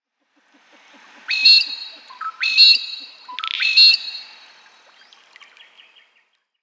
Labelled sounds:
Magpie-lark (Grallina cyanoleuca)
- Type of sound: song
- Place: Goulburn River National Park, New South Wales, Australia
- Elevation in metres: 260
- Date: 2016-07-19 16:30